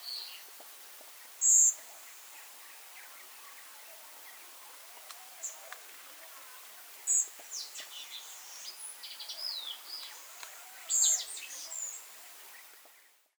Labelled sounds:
White-eyed Slaty Flycatcher (Melaenornis fischeri)